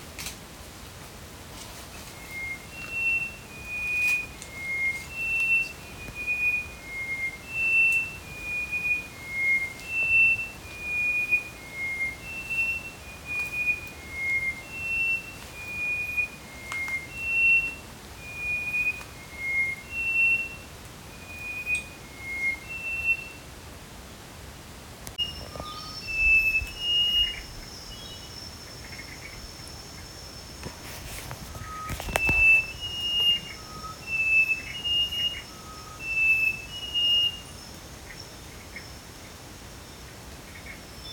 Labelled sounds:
Chestnut-breasted Wren (Cyphorhinus thoracicus)
- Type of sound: song